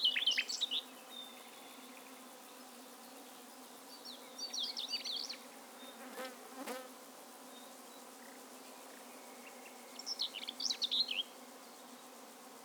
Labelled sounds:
Common Nightingale (Luscinia megarhynchos)
- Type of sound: song